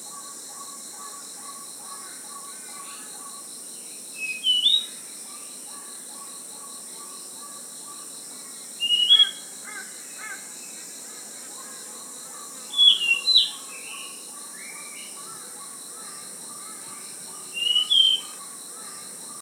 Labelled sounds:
Ryukyu Flycatcher (Ficedula owstoni)
- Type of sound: song